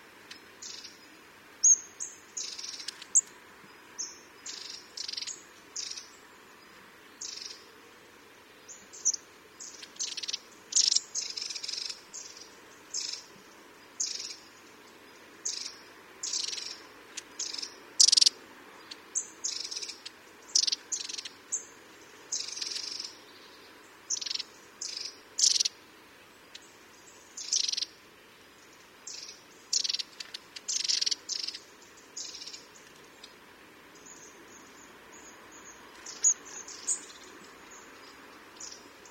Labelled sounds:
Long-tailed Tit (Aegithalos caudatus)
- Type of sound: call